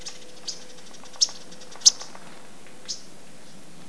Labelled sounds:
Audubon's Warbler (Setophaga auduboni)
- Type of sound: call
- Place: Bill Williams River NWR, Arizona, United States
- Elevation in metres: 140
- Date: 2015-01-05 10:30
- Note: Natural vocalization calling from a Tamarix tree in the middle of cottonwood/willow riparian area. Recording amplified and clipped. Recording XC209544 and XC209545 are also from this longer clip